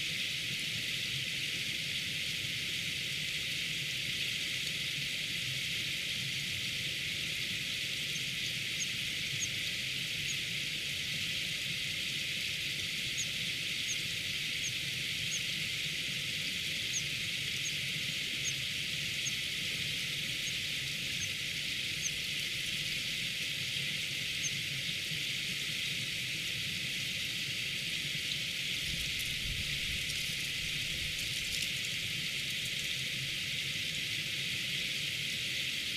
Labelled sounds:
White-throated Dipper (Cinclus cinclus)